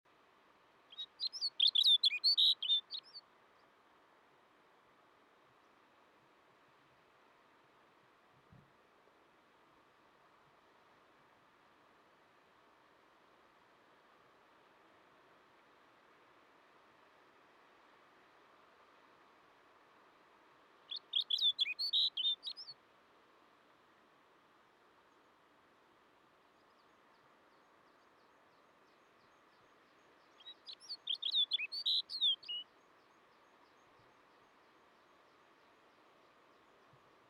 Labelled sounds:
Snow Bunting (Plectrophenax nivalis)
- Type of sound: song
- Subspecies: insulae
- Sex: male
- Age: adult
- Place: Beinn MacDuibh, Am Mhonaidh Ruadh, Scotland, United Kingdom
- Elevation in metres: 1300
- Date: 2020-06-14 15:15